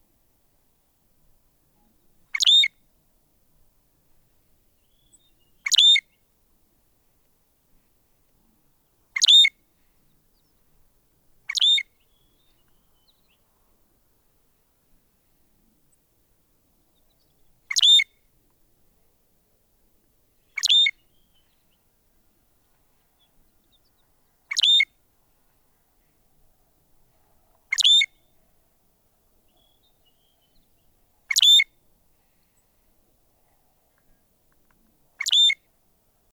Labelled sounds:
Loggerhead Shrike (Lanius ludovicianus)
- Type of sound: song